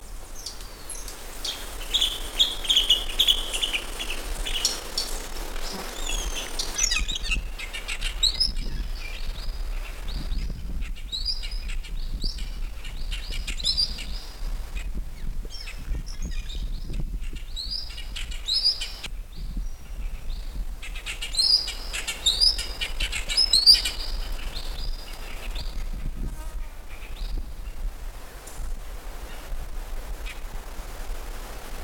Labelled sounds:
Golden-tufted Mountain Grackle (Macroagelaius imthurni)
- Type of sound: song
- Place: Upper escalera, Bolivar, Venezuela
- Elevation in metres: 1000
- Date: 1994-10-20 09:00
- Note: ID certainty 100%. (Archiv. tape 13 side A track 23 seq. A)